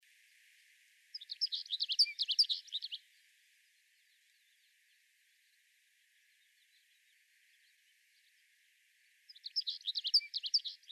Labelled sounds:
Bell's Sparrow (Artemisiospiza belli)
- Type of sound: song
- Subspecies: belli
- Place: Lake Hodges, San Diego, California, United States
- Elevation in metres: 100
- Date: 1995-04-09 11:00
- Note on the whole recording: Individual No 2